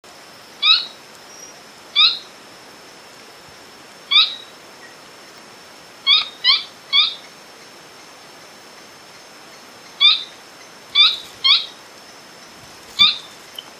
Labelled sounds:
Pale-bellied Tyrant-Manakin (Neopelma pallescens)
- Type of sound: alarm call
- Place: Porto Franco, Maranhão Ecopousada Brasil, Brazil
- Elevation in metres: 280
- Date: 2018-07-11 7:55